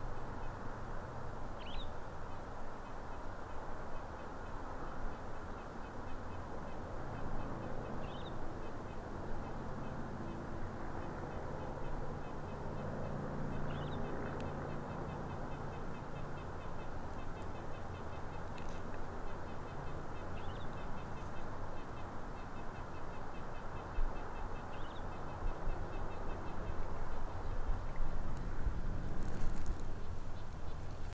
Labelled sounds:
Pine Grosbeak (Pinicola enucleator)